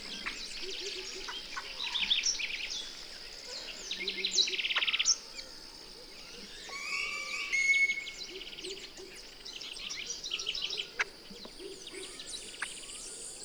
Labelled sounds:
Great-tailed Grackle (Quiscalus mexicanus)
- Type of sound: call
- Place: Puntarenas, Costa Rica
- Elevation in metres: 1400
- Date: 2013-05-29 05:30